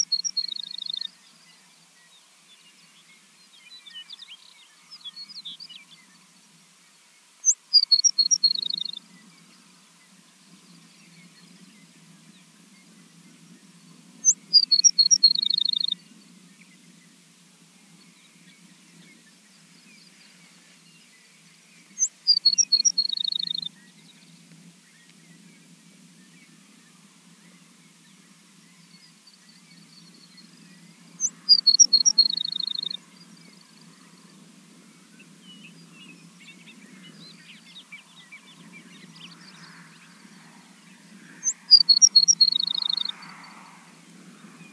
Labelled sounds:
Baird's Sparrow (Centronyx bairdii)
- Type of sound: song